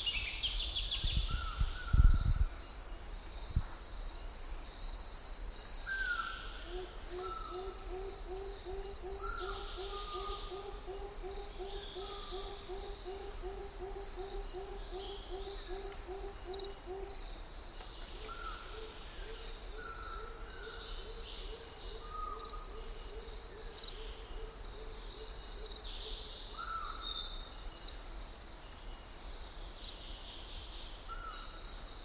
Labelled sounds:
Lemon Dove (Columba larvata)
- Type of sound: song